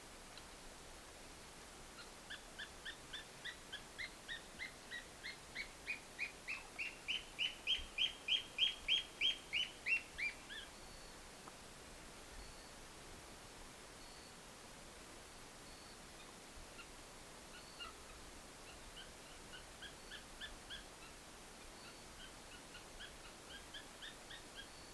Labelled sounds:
Olivaceous Woodcreeper (Sittasomus griseicapillus)
- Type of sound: dawn song, song, subsong
- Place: Gutierrez (near Yuma), Cordillera, Departamento de Santa Cruz, Bolivia
- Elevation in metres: 1100
- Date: 2022-06-03 17:30